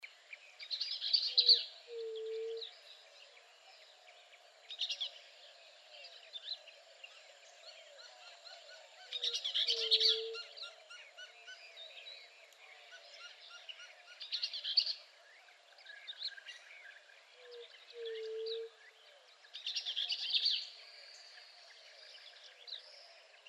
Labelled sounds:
Bell's Vireo (Vireo bellii)
- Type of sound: song
- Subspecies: arizonae
- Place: Presa Chiculi, Rio Yaqui, Sonora, Mexico
- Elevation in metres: 40
- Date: 2018-05-09 07:23
- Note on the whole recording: individual no 1 recorded on this date; others are: XC450859, XC450861